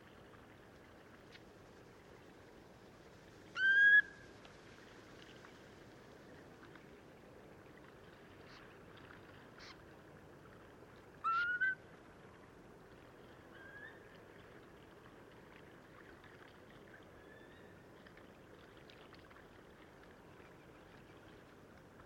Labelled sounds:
Eurasian Curlew (Numenius arquata)
- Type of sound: nocturnal flight call
- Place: Saleen Creek, County Cork, Ireland
- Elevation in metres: 0
- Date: 2023-01-01 00:00